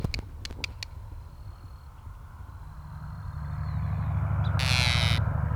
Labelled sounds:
Forster's Tern (Sterna forsteri)
- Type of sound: flight call
- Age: adult
- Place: Blue Goose Trail, Sabine NWR, Cameron Parish, Louisiana, United States
- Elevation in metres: 0
- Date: 2024-03-20 11:30
- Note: Unmodified recording from near bird (flying overhead, only about 3 meters away). Several others of its species were in vicinity, one perched on piling, the others flying. This is one of four recordings of Forster's Terns made on two dates in same vicinity, all with different calls. The first is XC883545, with Keer calls. The present recording is of Ticks and a Peent call